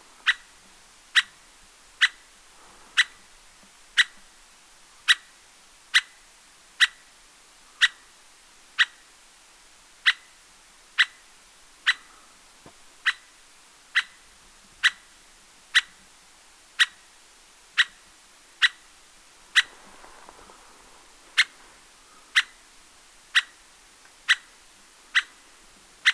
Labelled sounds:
Eurasian Three-toed Woodpecker (Picoides tridactylus)
- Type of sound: call